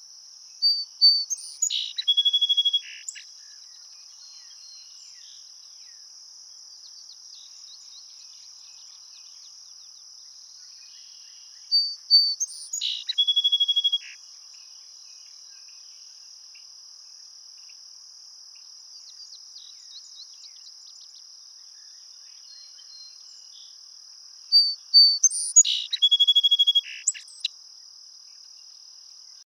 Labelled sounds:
Song Sparrow (Melospiza melodia)
- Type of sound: song